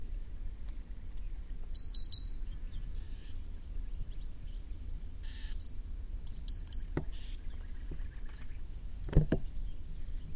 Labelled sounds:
Pyrrhuloxia (Cardinalis sinuatus)
- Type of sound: call
- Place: General Bravo, Nuevo León, Mexico
- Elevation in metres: 260
- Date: 2017-07-16 08:00